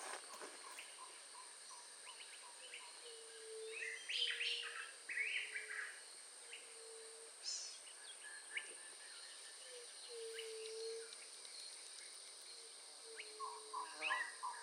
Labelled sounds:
Yellow-billed Cuckoo (Coccyzus americanus)
- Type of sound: song